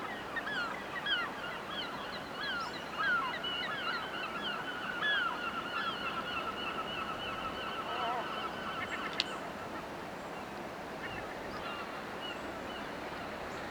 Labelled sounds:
European Herring Gull (Larus argentatus)
- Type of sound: nocturnal flight call